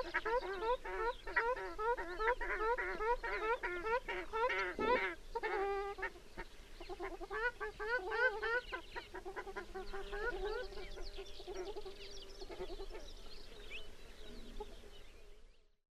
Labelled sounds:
Ruddy Shelduck (Tadorna ferruginea)
- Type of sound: call